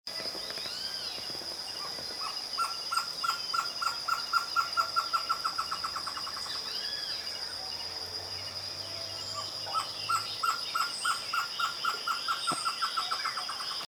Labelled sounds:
Great Antshrike (Taraba major)
- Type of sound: song
- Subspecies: granadensis
- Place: Talauta, El Peñón, Cundinamarca, Colombia
- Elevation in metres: 1000
- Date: 2020-09-09 10:00